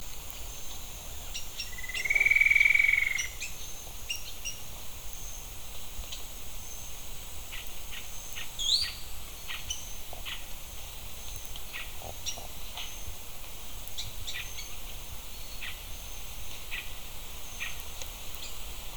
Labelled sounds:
Spot-backed Antwren (Herpsilochmus dorsimaculatus)